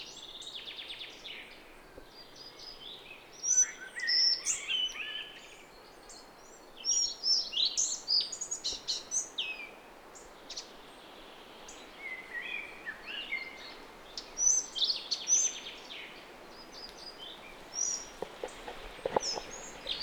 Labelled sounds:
Collared Flycatcher (Ficedula albicollis)
- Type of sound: song